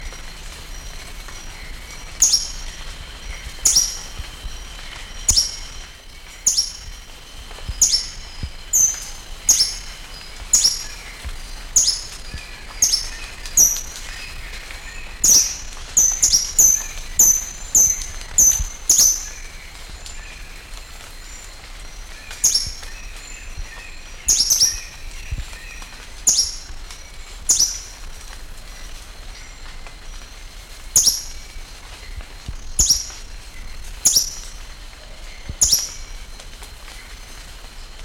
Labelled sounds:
Painted Tody-Flycatcher (Todirostrum pictum)
- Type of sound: call
- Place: Castillos de Guayana area, Delta Amac 0 -, Venezuela
- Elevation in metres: 40
- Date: 1994-10-21